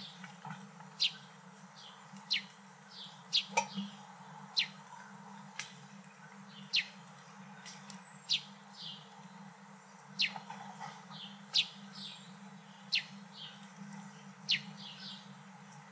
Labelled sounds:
Eurasian Tree Sparrow (Passer montanus)